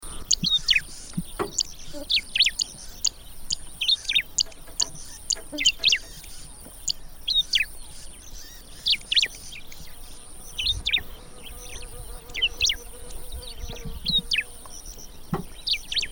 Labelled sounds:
Bristled Grassbird (Schoenicola striatus)
- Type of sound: call
- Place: Dhikla Grassland Corbett National Park, India
- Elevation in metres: 400
- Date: 2016-06-12 07:00